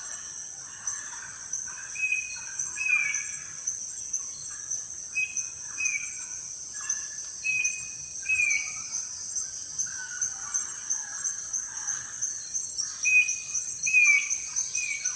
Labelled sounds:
Chestnut-backed Antbird (Poliocrania exsul)
- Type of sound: song